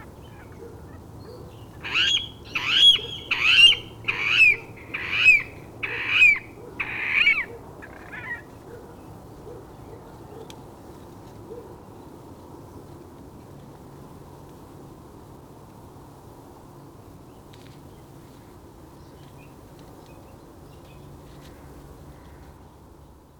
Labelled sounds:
Water Rail (Rallus aquaticus)
- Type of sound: call
- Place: Fairburn Ings, North Yorkshire, England, United Kingdom
- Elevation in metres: 10
- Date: 1995-12-26